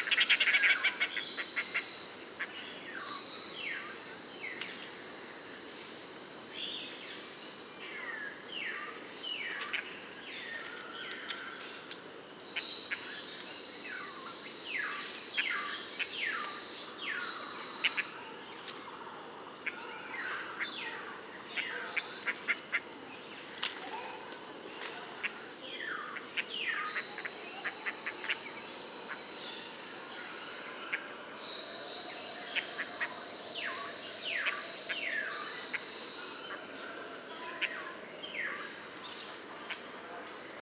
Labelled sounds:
Oriental Dollarbird (Eurystomus orientalis)
- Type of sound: call